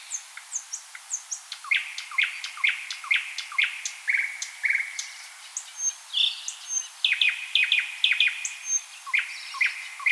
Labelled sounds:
Thrush Nightingale (Luscinia luscinia)
- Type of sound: song